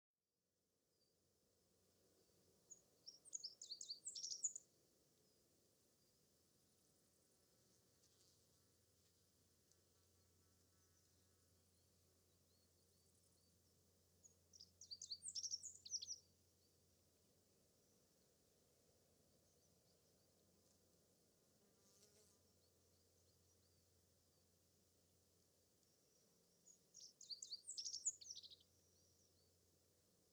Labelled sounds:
Rock Bunting (Emberiza cia)
- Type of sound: song
- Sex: male
- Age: adult
- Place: Baix Camp (near Arbolí), Tarragona, Catalunya, Spain
- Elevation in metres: 800
- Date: 2023-07-02 20:11